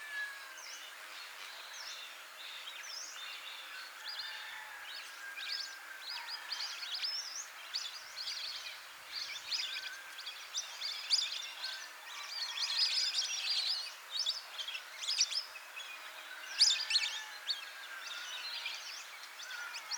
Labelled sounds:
Lesser Whistling Duck (Dendrocygna javanica)
- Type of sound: call